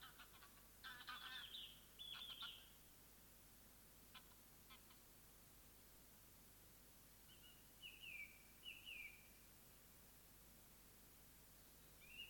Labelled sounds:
Song Thrush (Turdus philomelos)
- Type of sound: song